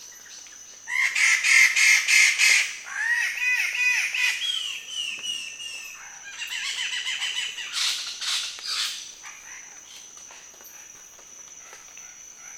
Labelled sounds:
Standardwing (Semioptera wallacii)
- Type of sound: song